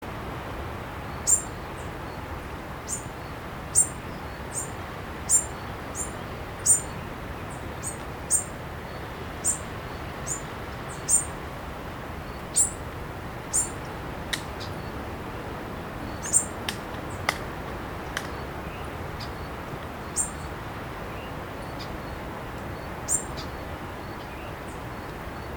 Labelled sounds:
Bananaquit (Coereba flaveola)
- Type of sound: alarm call
- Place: Puerto Plata, Dominican Republic
- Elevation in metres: 60
- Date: 2015-01-25 08:00